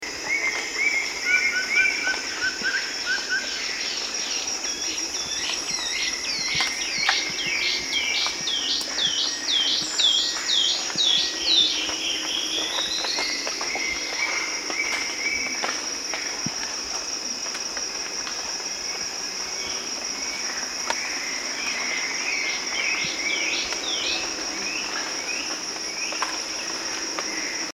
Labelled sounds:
Long-winged Antwren (Myrmotherula longipennis)
- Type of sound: song
- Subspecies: garbei
- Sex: male
- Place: Rio Chandless - Parque Estadual Chandless, Manoel Urbano - Acre, Brazil
- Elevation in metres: 180
- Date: 2019-05-07 07:00